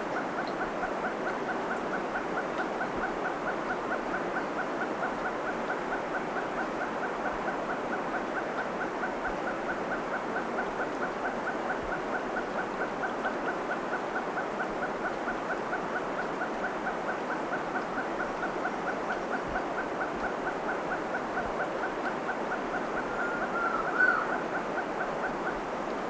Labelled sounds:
Utcubamba Tapaculo (Scytalopus intermedius)
- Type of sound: song